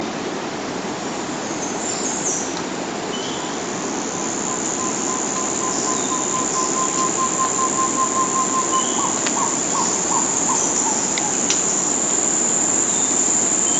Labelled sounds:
Short-tailed Antthrush (Chamaeza campanisona)
- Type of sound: song
- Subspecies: columbiana
- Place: Santa María, Boyacá, Colombia
- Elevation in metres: 1000
- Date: 2016-04-24 07:15